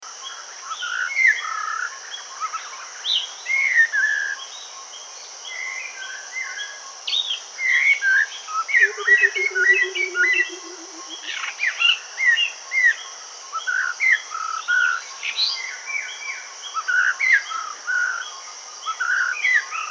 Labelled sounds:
Red-capped Robin-Chat (Cossypha natalensis)
- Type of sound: song
- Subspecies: intensa
- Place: Mokwazi Forest, nr Chibaka, Nkhata Bay, Northern Region, Malawi
- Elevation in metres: 600
- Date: 2015-12-03 07:17